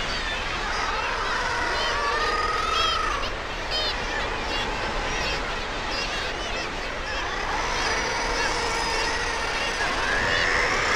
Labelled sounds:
Black-legged Kittiwake (Rissa tridactyla)